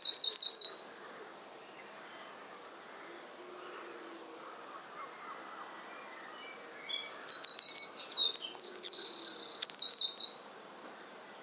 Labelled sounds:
Eurasian Wren (Troglodytes troglodytes)
- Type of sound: song